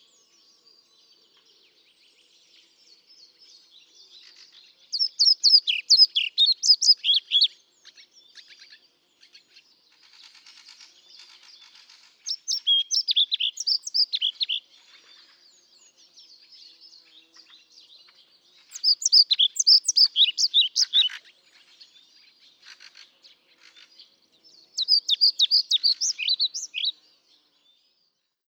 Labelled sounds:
European Pied Flycatcher (Ficedula hypoleuca)
- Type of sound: song